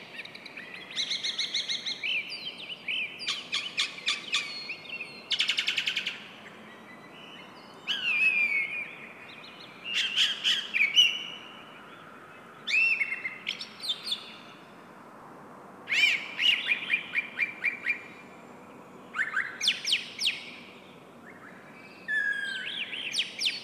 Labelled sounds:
Chinese Blackbird (Turdus mandarinus)
- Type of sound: dawn song, song
- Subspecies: mandarinus
- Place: Tianlin Community, Shanghai, China
- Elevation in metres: 10
- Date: 2023-03-22 04:27